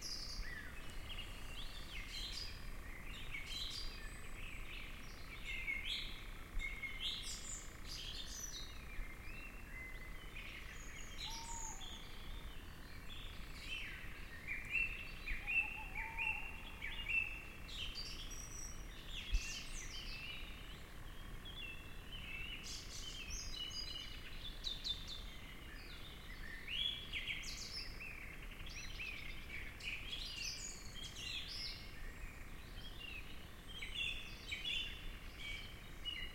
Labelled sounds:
European Nightjar (Caprimulgus europaeus)
- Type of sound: song